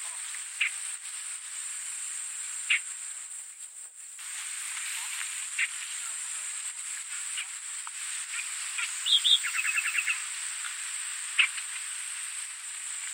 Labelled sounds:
Australian Reed Warbler (Acrocephalus australis)
- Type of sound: call